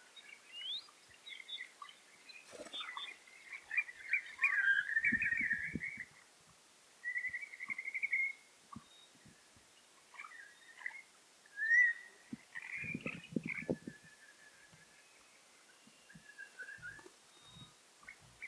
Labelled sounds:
Spiny-cheeked Honeyeater (Acanthagenys rufogularis)